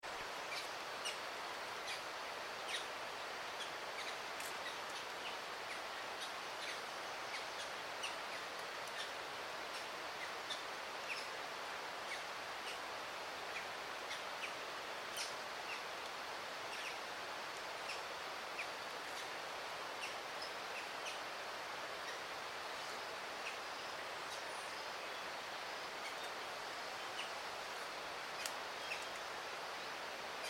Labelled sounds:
Red-bellied Grackle (Hypopyrrhus pyrohypogaster)
- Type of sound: imitation, song
- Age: juvenile
- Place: Reserva de la Sociedad civil Karagavi, Colombia
- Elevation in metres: 1900
- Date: 2020-05-07 09:00